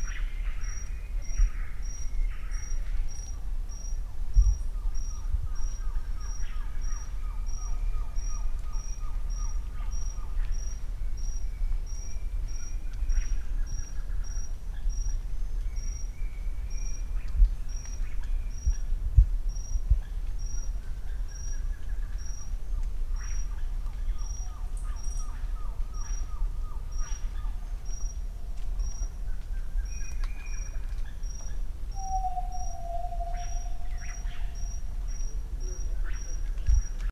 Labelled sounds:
Yellow-legged Tinamou (Crypturellus noctivagus)
- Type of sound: song